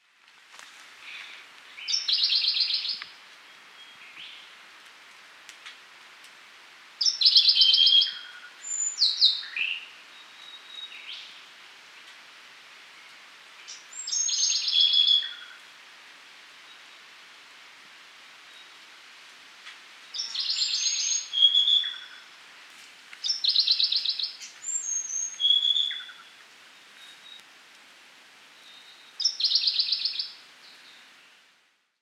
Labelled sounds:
Pink Robin (Petroica rodinogaster)
- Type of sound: song
- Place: Meander, Tasmania, Australia
- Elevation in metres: 460
- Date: 2014-11-21 14:00